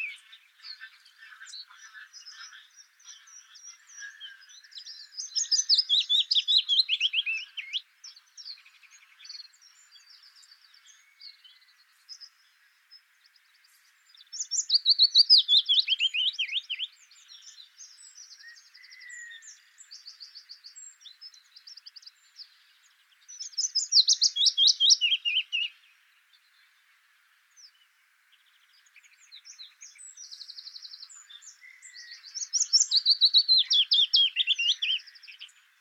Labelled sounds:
Willow Warbler (Phylloscopus trochilus)
- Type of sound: song